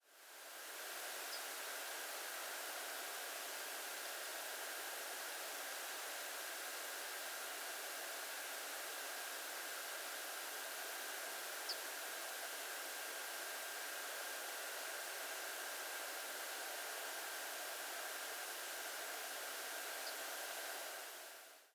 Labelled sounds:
Ortolan Bunting (Emberiza hortulana)
- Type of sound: flight call
- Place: Tychy Hetmańska (near Tychy), Tychy, śląskie, Poland
- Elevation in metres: 260
- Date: 2019-09-11 01:16